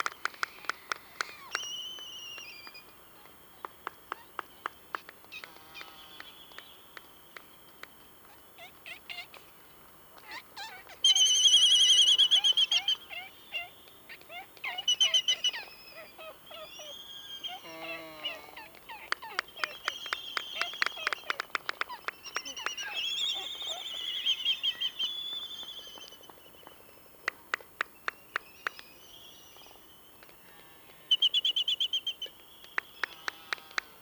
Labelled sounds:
Laysan Albatross (Phoebastria immutabilis)
- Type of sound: call